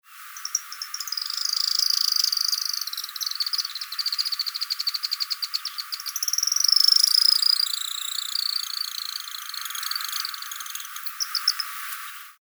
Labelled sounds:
Dusky-tailed Canastero (Pseudasthenes humicola)
- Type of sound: call, duet
- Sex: female, male
- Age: adult
- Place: Curacaví, Melipilla, Región Metropolitana, Chile
- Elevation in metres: 400
- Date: 2020-01-18 12:00
- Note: Pareja trepando en las ramas de un tebo